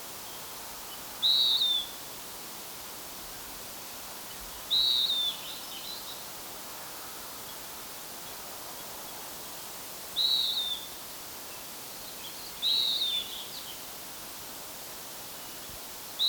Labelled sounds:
Western Wood Pewee (Contopus sordidulus)
- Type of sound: song